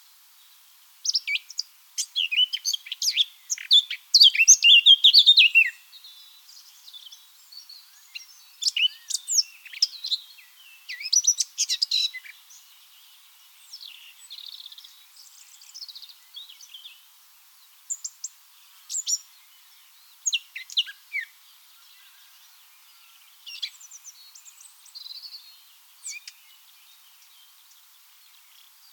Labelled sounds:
Eurasian Blackcap (Sylvia atricapilla)
- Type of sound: song
- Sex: male
- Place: Marçay, Vienne, Nouvelle-Aquitaine, France
- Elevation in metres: 140
- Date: 2020-04-15 10:42
- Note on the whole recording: Recorder: Zoom F1 + SGH-6 mic